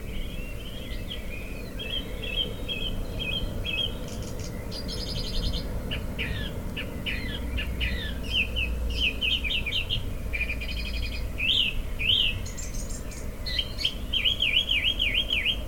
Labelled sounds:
Song Thrush (Turdus philomelos)
- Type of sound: song
- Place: Home, Highland Council, Scotland, United Kingdom
- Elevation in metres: 70
- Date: 2020-05-13 04:30